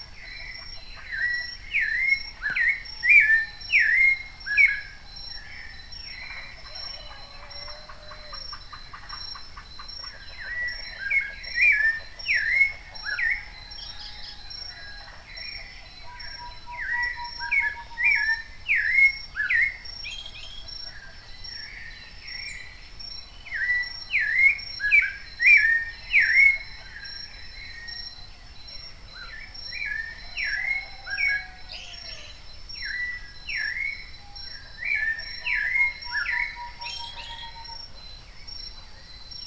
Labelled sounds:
Spectacled Thrush (Turdus nudigenis)
- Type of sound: song